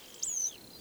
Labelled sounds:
Red-throated Pipit (Anthus cervinus)
- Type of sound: call
- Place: Tour du Valat - La Fangouze, Bouches-du-Rhone, Provence-Alpes-Côte d'Azur, France
- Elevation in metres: 0
- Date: 2023-04-26 09:00